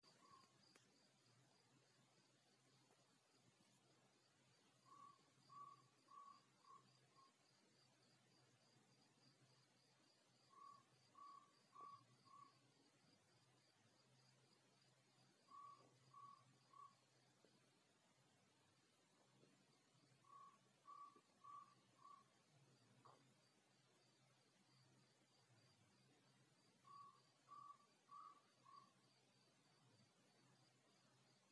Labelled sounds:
Jungle Owlet (Glaucidium radiatum)
- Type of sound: call
- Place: Tikarpada, Angul, Odisha, India
- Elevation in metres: 70
- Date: 2021-01-31 00:00